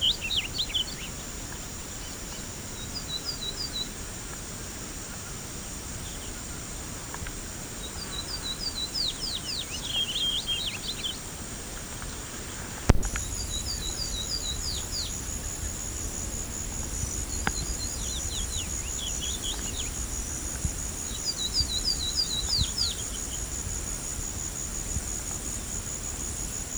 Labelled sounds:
Morelet's Seedeater (Sporophila morelleti)